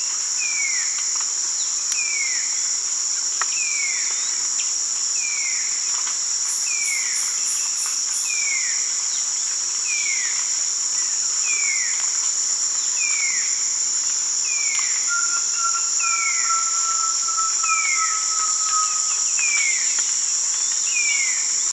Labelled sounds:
Rusty-belted Tapaculo (Liosceles thoracicus)
- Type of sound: song